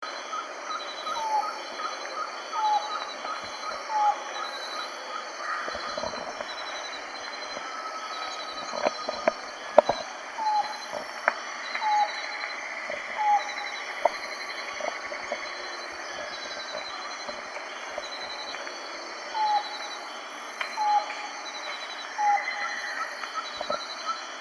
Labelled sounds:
Amazonian Antpitta (Hylopezus berlepschi)
- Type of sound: song
- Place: Purus River, Boca do Acre, State of Amazonas, Brazil
- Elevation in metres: 150
- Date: 2017-06-26 06:30
- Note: FCF02154 - Fonoteca Casa da Floresta